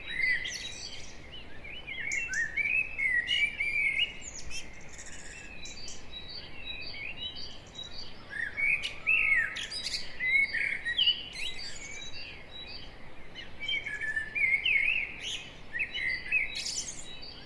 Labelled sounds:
Common Blackbird (Turdus merula)
- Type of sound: song